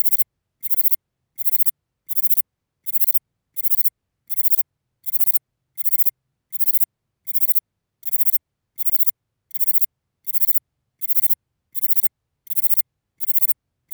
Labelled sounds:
Platycleis intermedia
- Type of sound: calling song